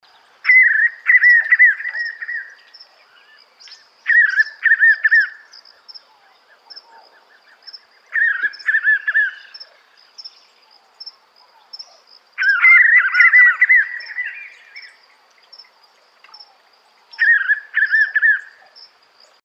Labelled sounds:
Caatinga Puffbird (Nystalus maculatus)
- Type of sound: song
- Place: Canudos, Bahia, Brazil
- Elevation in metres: 400
- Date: 2011-08-02